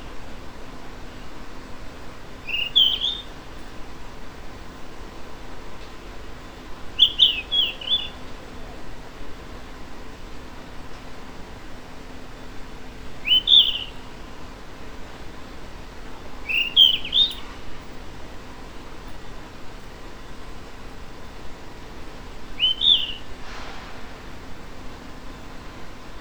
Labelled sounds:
Yellow-rumped Flycatcher (Ficedula zanthopygia)
- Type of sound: song